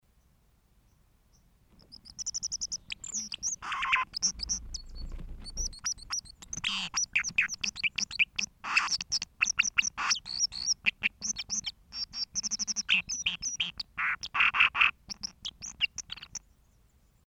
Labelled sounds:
White-throated Dipper (Cinclus cinclus)
- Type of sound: song
- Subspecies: cinclus
- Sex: male
- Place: Saint-Joseph-de-Rivière, Isère, Auvergne-Rhône-Alpes, France
- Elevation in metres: 400
- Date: 2016-04-20 06:30
- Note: • Male singing near the nest. Female incubating eggs inside the nest